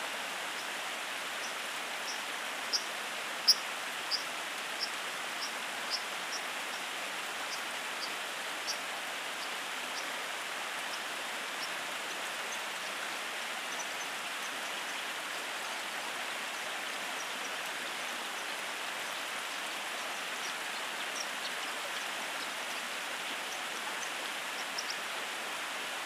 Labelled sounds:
White-throated Dipper (Cinclus cinclus)
- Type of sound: call, flight call
- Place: La Jacetania, Huesca, Aragón, Spain
- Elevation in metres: 1100
- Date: 2020-07-29 21:30
- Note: High-pass 2000hz Noise-reduction -5db Normalized -6db